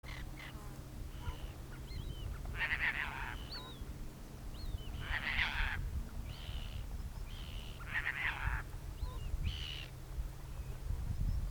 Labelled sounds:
Caspian Tern (Hydroprogne caspia)
- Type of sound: flight call
- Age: adult, juvenile
- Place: Tonya Avangardnaya, Kamyzyaksky District, Astrakhan Oblast, Russian Federation
- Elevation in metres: -30
- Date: 2023-09-09 08:00